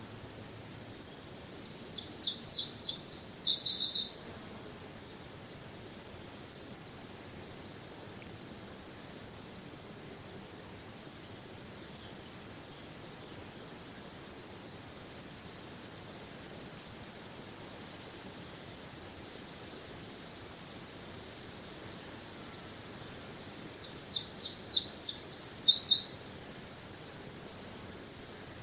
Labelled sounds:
Iberian Chiffchaff (Phylloscopus ibericus)
- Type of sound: song
- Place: Gijón (near Deva), Asturias, Principado de Asturias, Spain
- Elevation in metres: 180
- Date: 2020-07-09 8:14
- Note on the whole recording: Grabado en bosque mixto